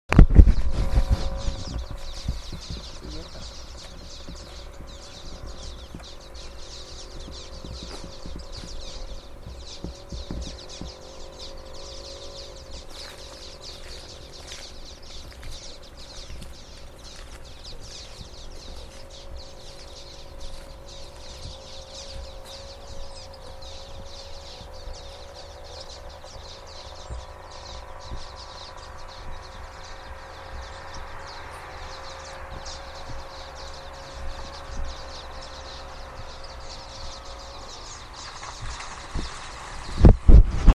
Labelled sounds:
Common Waxbill (Estrilda astrild)
- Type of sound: call
- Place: charca de diego puertas, los palacios, sevilla, andalucía, Spain
- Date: 2014-11-16